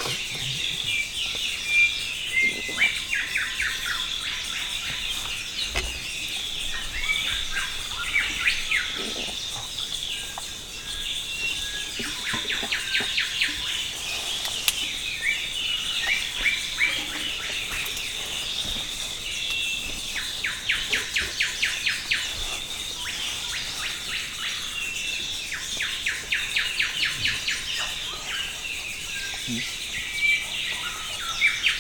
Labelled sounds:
Bougainville Whistler (Pachycephala richardsi)
- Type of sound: song